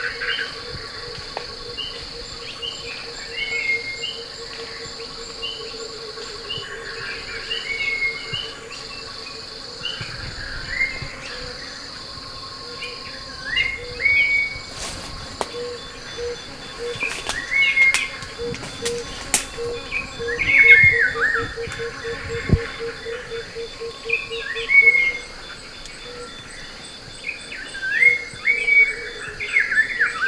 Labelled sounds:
Tanzanian Illadopsis (Illadopsis distans)